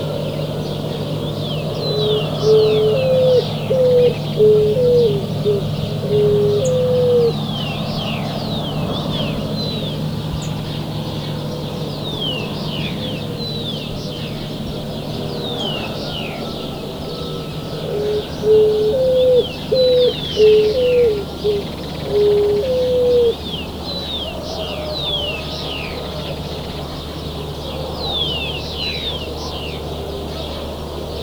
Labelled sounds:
West Peruvian Dove (Zenaida meloda)
- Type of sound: song
- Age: adult
- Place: San Pedro de Atacama (near Catarpe), El Loa, Antofagasta, Chile
- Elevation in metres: 2500
- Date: 2022-12-31 07:00